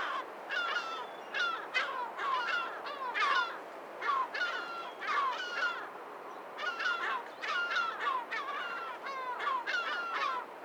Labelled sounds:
Kelp Gull (Larus dominicanus)
- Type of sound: call